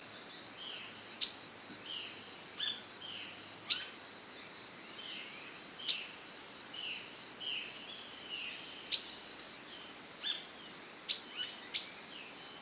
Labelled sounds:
Silver-beaked Tanager (Ramphocelus carbo)
- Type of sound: call
- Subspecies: venezuelensis
- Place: Santa María, Boyacá, Colombia
- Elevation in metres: 800
- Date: 2016-04-25 18:00